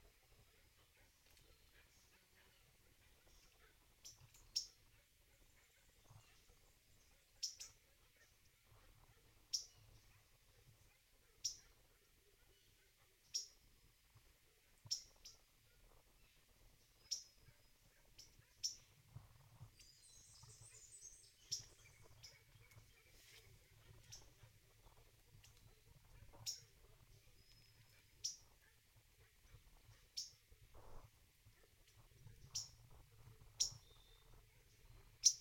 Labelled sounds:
Rose-bellied Bunting (Passerina rositae)
- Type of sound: call